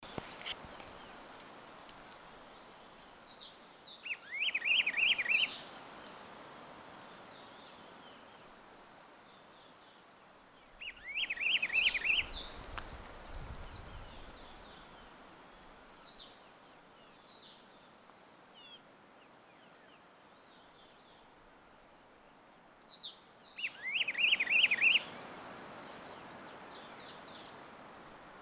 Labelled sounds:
Bar-winged Wren-Babbler (Spelaeornis troglodytoides)
- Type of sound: song
- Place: Eaglenest Wildlife Sanctuary, Arunachal Pradesh, India
- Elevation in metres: 2700
- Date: 2009-04-07